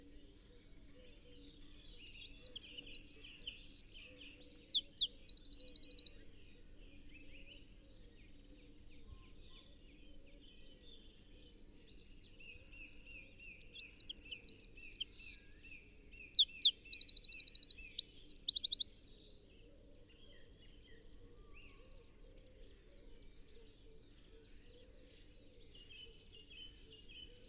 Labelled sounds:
Eurasian Wren (Troglodytes troglodytes)
- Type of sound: song
- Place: Ryedale District (near Helperthorpe), North Yorkshire, England, United Kingdom
- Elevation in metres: 80
- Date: 2023-05-08 05:43